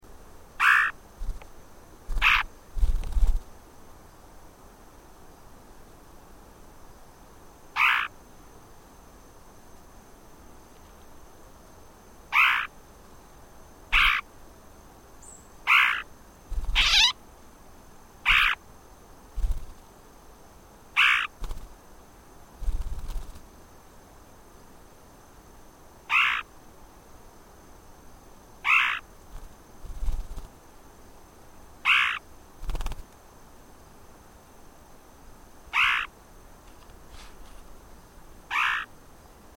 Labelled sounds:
Plain Antvireo (Dysithamnus mentalis)
- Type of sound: call
- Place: Rio Tigre, Guatambu, Santa Catarina, Brazil
- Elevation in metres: 290
- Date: 2009-04-28